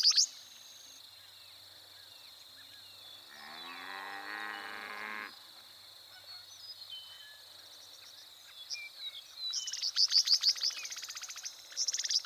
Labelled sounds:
Eastern Meadowlark (Sturnella magna)